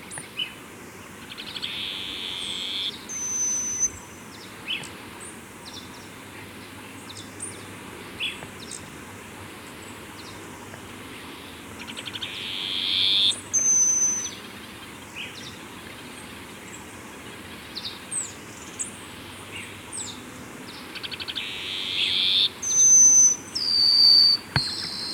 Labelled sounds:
Plain-colored Seedeater (Catamenia inornata)
- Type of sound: song